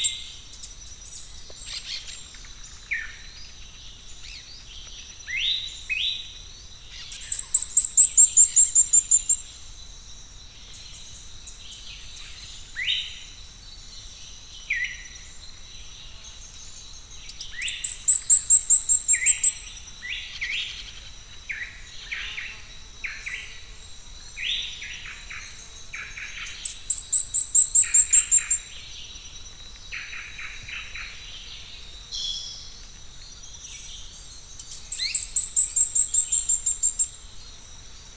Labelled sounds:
Golden-spangled Piculet (Picumnus exilis)
- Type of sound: song